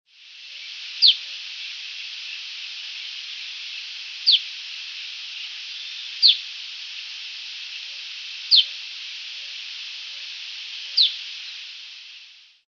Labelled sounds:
Lined Seedeater (Sporophila lineola)
- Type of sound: song
- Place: PN Pilcomayo, Laguna Blanca, Formosa, Argentina
- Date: 1992-06-02